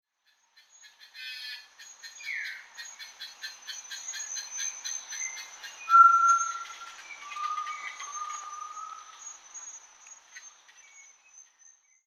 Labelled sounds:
Grey Tinamou (Tinamus tao)
- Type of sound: song
- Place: Santo Antônio do Leverger, Mato Grosso, Brazil
- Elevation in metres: 150
- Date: 2013-12-10 18:17